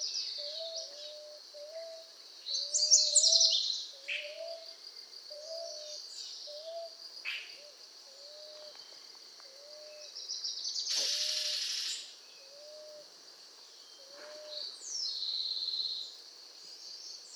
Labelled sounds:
Common Ground Dove (Columbina passerina)
- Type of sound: song